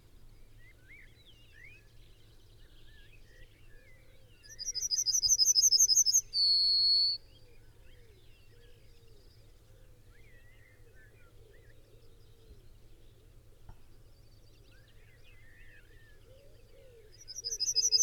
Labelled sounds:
Yellowhammer (Emberiza citrinella)
- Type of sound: song